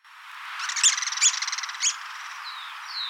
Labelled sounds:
Pied-crested Tit-Tyrant (Anairetes reguloides)
- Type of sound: call
- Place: Cuya, Arica, Región de Tarapacá, Chile
- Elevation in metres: 110
- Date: 2016-12-15 14:00